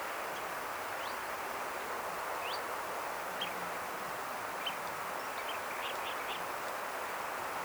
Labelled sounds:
Kentish Plover (Charadrius alexandrinus)
- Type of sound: alarm call, call
- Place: Arrondissement d'Arles (near Arles), Bouches-du-Rhone, Provence-Alpes-Côte d'Azur, France
- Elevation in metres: 0
- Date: 2022-04-10 06:00